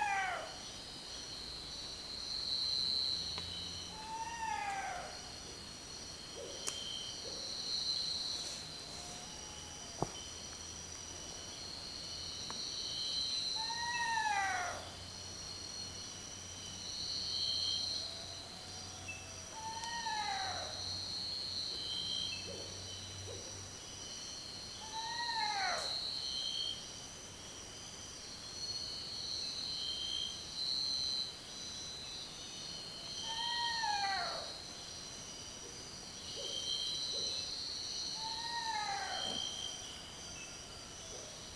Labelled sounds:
Mottled Owl (Strix virgata)